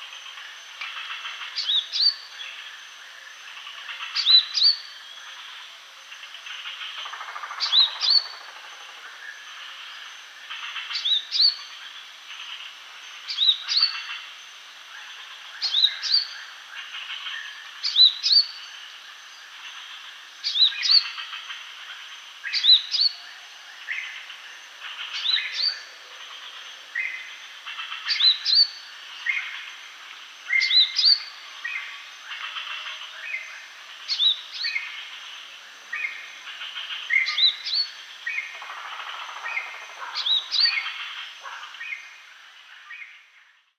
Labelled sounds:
Brown-throated Sunbird (Anthreptes malacensis)
- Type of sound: call